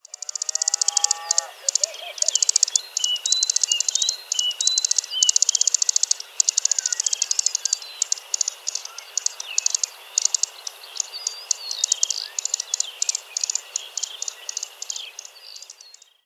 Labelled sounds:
Neddicky (Cisticola fulvicapilla)
- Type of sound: call, cattle
- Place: City of Matlosana (near Klerksdorp), Southern DC, North West, South Africa
- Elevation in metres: 1500
- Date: 2020-12-22 06:30